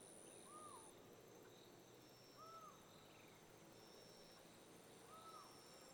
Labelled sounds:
Laughing Falcon (Herpetotheres cachinnans)
- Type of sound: call
- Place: Provincia de Puntarenas, Costa Rica
- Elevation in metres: 90
- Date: 2018-12-03 16:00